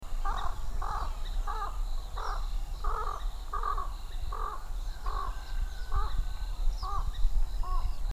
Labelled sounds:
Chinese Pond Heron (Ardeola bacchus)
- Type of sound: call
- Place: Laos Kiat Ngong wetland, Laos
- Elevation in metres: 150
- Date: 2008-12-20 06:00